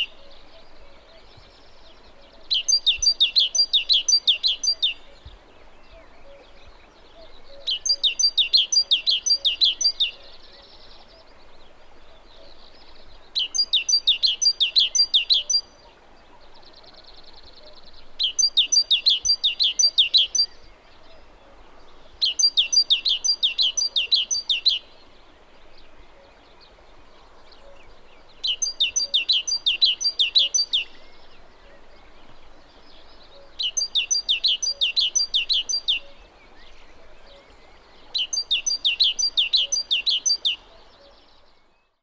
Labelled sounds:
Great Tit (Parus major)
- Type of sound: song